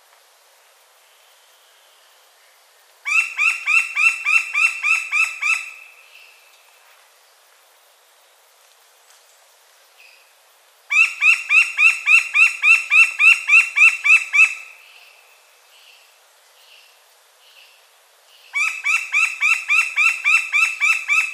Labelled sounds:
Helmeted Woodpecker (Celeus galeatus)
- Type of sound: call